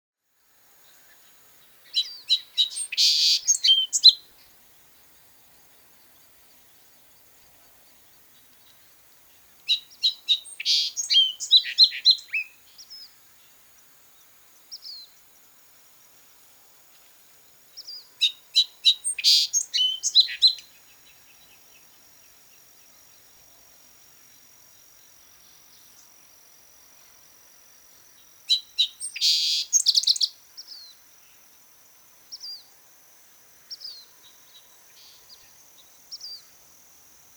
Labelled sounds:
Song Sparrow (Melospiza melodia)
- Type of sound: song
- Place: Otay Lakes, San Diego Co., California, United States
- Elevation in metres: 140
- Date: 2020-09-06 07:49